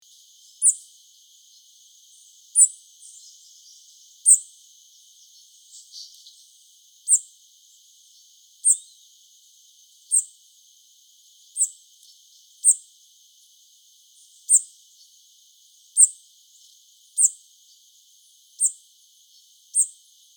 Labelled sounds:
Bananaquit (Coereba flaveola)
- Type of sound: call
- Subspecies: intermedia
- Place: Parque Nacional Podocarpus, sector Rio Bombuscaro, Zamora-Chinchipe, Ecuador
- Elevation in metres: 1000
- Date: 2007-12-21 16:40